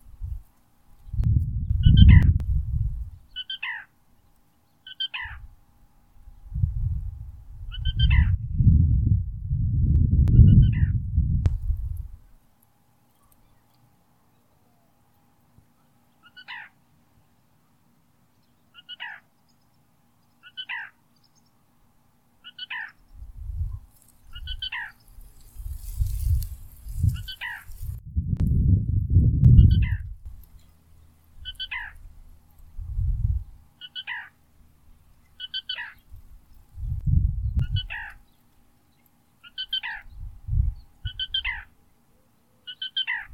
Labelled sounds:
Black Rail (Laterallus jamaicensis)
- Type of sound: song